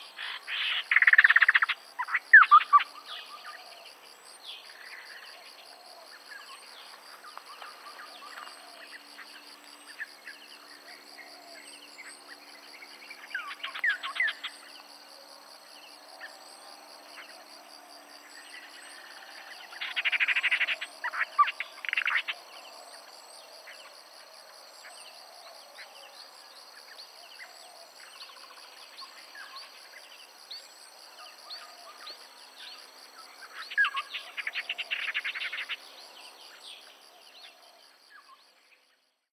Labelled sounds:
Bold-striped Tit-Babbler (Mixornis bornensis)